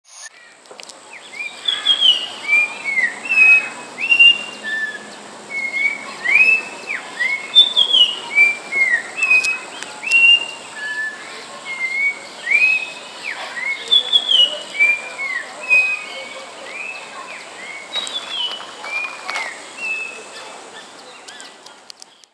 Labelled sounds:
Yellow-backed Oriole (Icterus chrysater)
- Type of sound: song
- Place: Portalon, Quepos, Puntarenas, Costa Rica
- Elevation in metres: 10
- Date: 2015-10-19 15:55